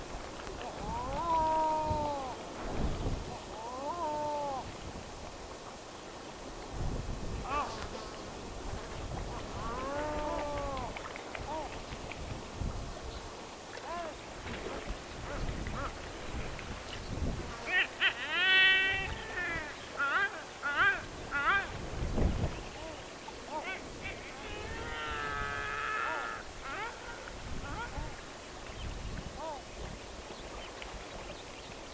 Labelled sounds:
Pallas's Gull (Ichthyaetus ichthyaetus)
- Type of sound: call
- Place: Haibei, Qinghai, China
- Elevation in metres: 3200
- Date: 2014-07-02 13:30